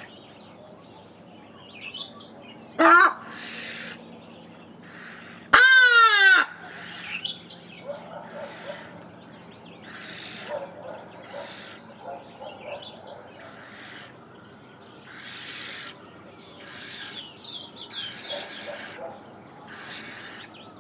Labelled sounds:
Hadada Ibis (Bostrychia hagedash)